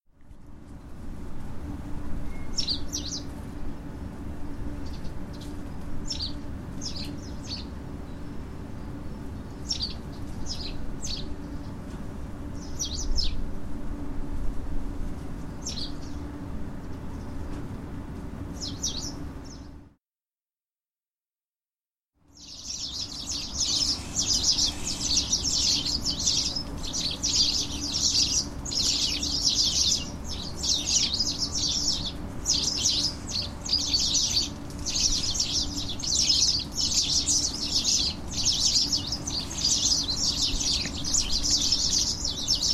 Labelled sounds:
White Wagtail (Motacilla alba)
- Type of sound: call
- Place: Bangor, North Down, Northern Ireland, United Kingdom
- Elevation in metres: 30
- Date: 2015-09-27 19:00